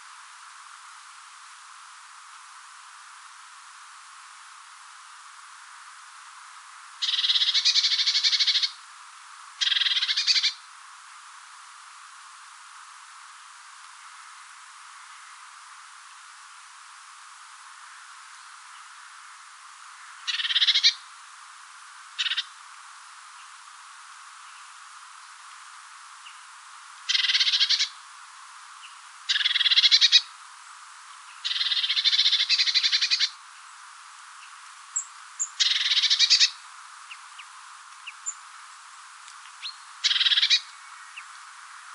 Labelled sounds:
Eurasian Blue Tit (Cyanistes caeruleus)
- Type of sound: angry alarm